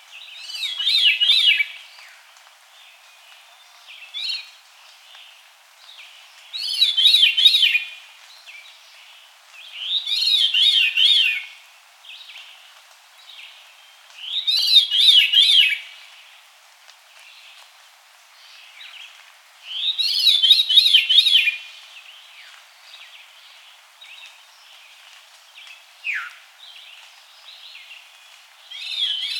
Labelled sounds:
Veery (Catharus fuscescens)
- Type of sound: song